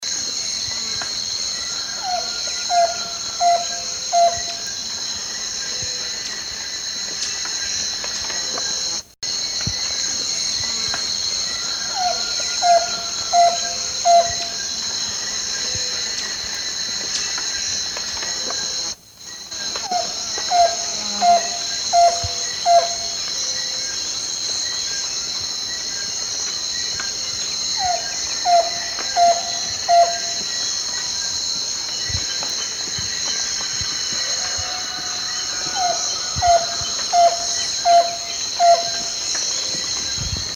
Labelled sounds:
White-lored Antpitta (Hylopezus fulviventris)
- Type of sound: song
- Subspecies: fulviventris
- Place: Pastaza: Kapawi area, left bank Río Pastaza, Ecuador
- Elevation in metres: 210
- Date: 1996-10-24 06:15